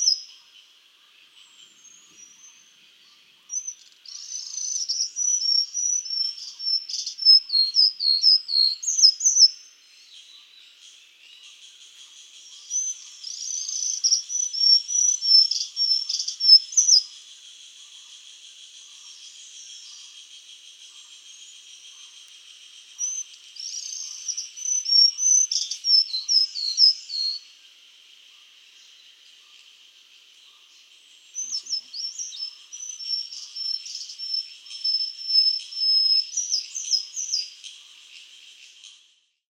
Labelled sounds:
White-gorgeted Flycatcher (Anthipes monileger)
- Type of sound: song